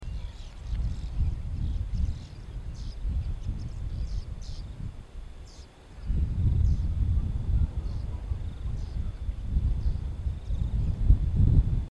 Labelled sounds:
Fairy Martin (Petrochelidon ariel)
- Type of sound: call
- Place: Werribee Treatment Plant, Victoria, Australia
- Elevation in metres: 0
- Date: 2015-02-21 14:00
- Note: A flock of birds calling, some in flight, others roosting on the ground